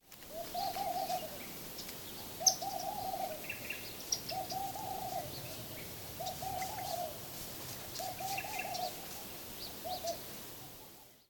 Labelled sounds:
Laughing Dove (Spilopelia senegalensis)
- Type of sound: song
- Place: Wadi Shis, Oman
- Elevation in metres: 320
- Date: 2022-02-14 09:00